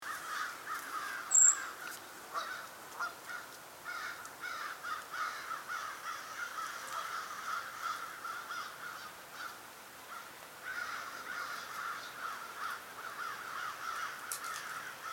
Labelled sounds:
Brown Creeper (Certhia americana)
- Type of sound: call
- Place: Powderhorn Park, Minneapolis, Hennepin, Minnesota, United States
- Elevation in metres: 260
- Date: 2013-11-18 14:09
- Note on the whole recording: A single bird foraging above me on the trunk of a pine tree in an urban park. Recorded with internal mic of Olympus LS-10S. Light filtering below 5kHz